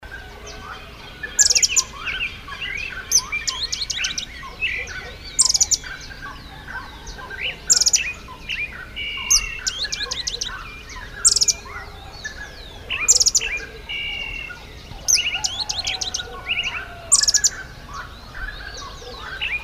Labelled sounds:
White-bellied Tyrannulet (Serpophaga munda)
- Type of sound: dawn song
- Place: Salta: Vaqueros por Río Los Yacones, Argentina
- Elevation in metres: 1273
- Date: 2015-10-27 06:20
- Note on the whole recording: Matorral árido. Ventral crema pálido, espalda gris